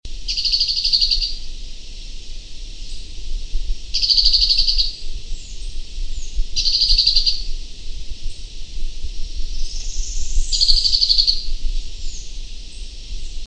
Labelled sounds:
Greenish Tyrannulet (Phyllomyias virescens)
- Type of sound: song
- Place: Palhoça, Santa Catarina, Brazil
- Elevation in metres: 10
- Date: 2010-06-19 14:30
- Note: Parula pitiayumi